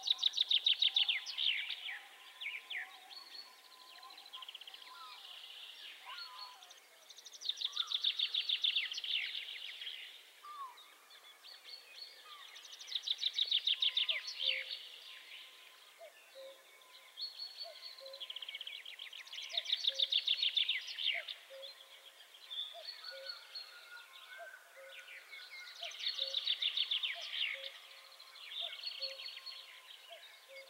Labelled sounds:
Common Crane (Grus grus)
- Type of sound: song